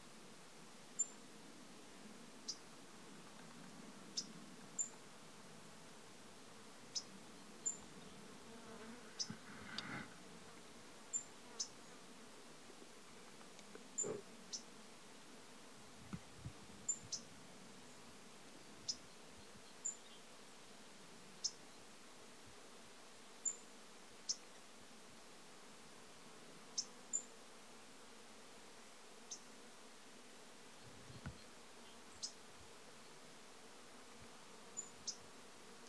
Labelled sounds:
Lucy's Warbler (Leiothlypis luciae)
- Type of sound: call